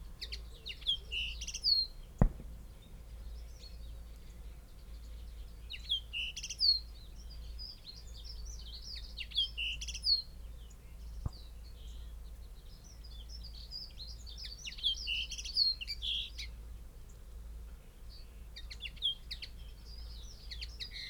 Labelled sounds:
Common Linnet (Linaria cannabina)
- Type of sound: song